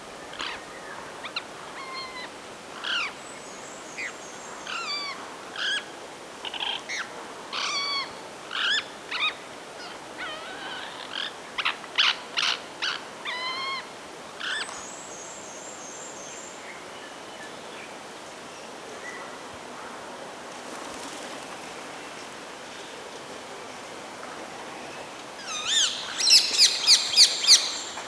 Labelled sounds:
Rose-ringed Parakeet (Psittacula krameri)
- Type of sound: call, flight call
- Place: Pasir Panjang, Singapore
- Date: 2022-02-02 10:11
- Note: A female mumbling as a she inspects the roof of a private estate with a male (not heard vocalising), presumably to nest. Flight (alarm?) calls towards the end as they were frightened by a dogwalker